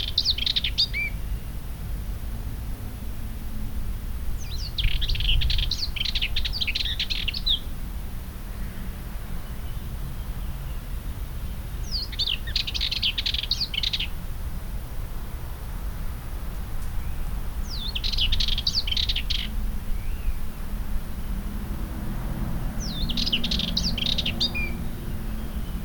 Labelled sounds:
Sardinian Warbler (Curruca melanocephala)
- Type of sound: song